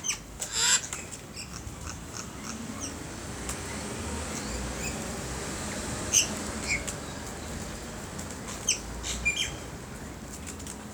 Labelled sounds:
Common Myna (Acridotheres tristis)
- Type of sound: song